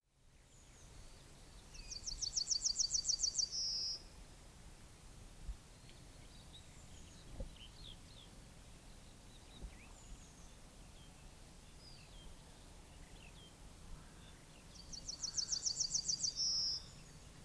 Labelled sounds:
Yellowhammer (Emberiza citrinella)
- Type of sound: song
- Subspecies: citrinella
- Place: Järveküla, Tarvastu Parish, Viljandi County, Estonia
- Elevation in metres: 50
- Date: 2017-07-10 07:00